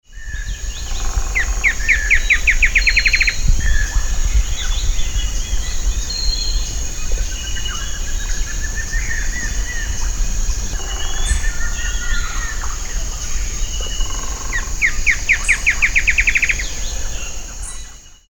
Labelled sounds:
Dugand's Antwren (Herpsilochmus dugandi)
- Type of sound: song
- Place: ACTS, Loreto, Peru
- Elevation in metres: 100
- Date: 2008-12-27 5:40
- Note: Original interval between songs 1 minute